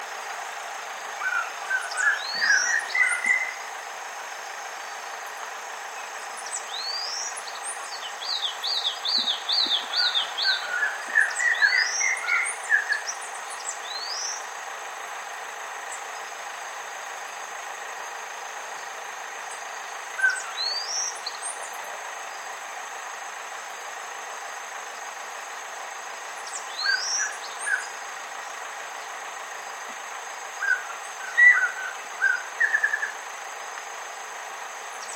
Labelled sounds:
Blackish Antbird (Cercomacroides nigrescens)
- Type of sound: song
- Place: Montsinéry-Tonnegrande, Rivière des Cascades, French Guiana
- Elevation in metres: 10
- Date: 2018-05-20 18:00